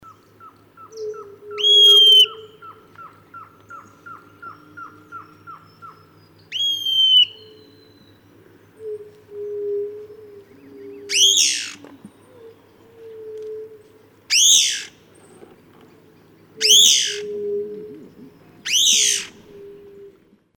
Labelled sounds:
Large-tailed Antshrike (Mackenziaena leachii)
- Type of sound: call, whistle and call
- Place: Brazil Santana da Boa Vista, RS. Rio Camaquan, Brazil
- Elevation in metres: 400
- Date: 2004-08-29 09:42